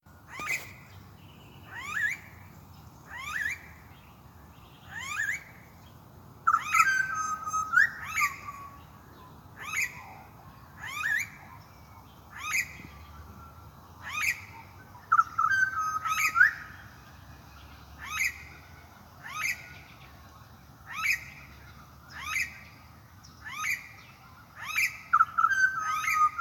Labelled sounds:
Blue-faced Honeyeater (Entomyzon cyanotis)
- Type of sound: dawn song
- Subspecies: cyanotis
- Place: Aspley, Brisbane City, Queensland, Australia
- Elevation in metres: 30
- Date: 2020-09-18 05:03